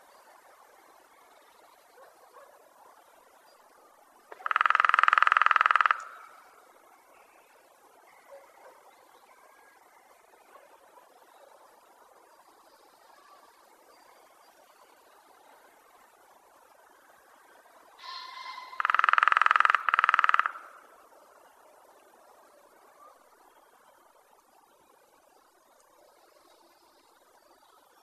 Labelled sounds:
Lesser Spotted Woodpecker (Dryobates minor)
- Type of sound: drumming